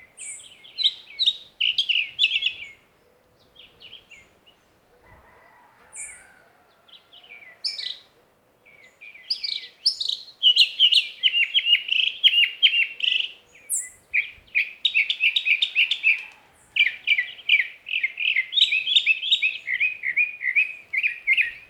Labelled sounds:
Northern Mockingbird (Mimus polyglottos)